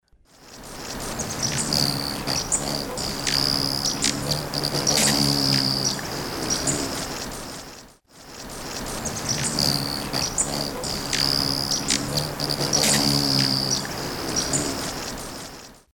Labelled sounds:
White-bellied Woodstar (Chaetocercus mulsant)
- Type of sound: wing hum
- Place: Pichincha: Tandayapa ridge 3 km SSW Tandayapa, Ecuador
- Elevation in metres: 1800